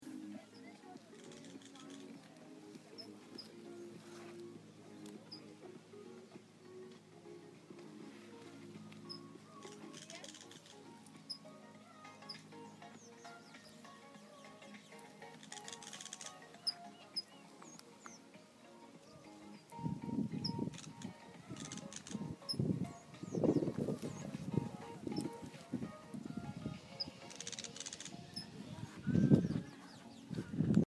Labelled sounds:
California Towhee (Melozone crissalis)
- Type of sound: call
- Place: Poway, San Diego County, California, United States
- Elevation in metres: 300
- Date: 2016-06-12 12:00
- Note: Despite seeing and hearing California Towhees for years, I have not once heard this rattle call, but I did confirm it was a California Towhee making this sound, and no other bird. Due to the large amount of human activity today- particularly the nearby family playing music- there is a bit of sound pollution